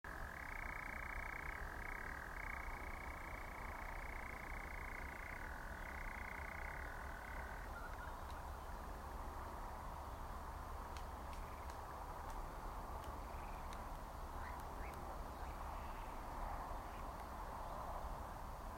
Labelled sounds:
European Nightjar (Caprimulgus europaeus)
- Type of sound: flight call, song, wing-clapping
- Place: Zonhoven, Limburg, Flanders, Belgium
- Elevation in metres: 60
- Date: 2021-06-03 22:03